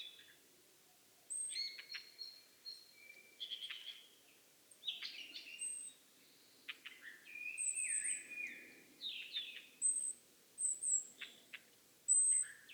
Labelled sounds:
Goldcrest (Regulus regulus)
- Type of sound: call